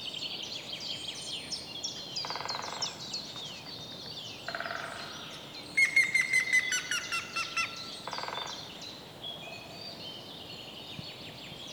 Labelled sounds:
Grey-headed Woodpecker (Picus canus)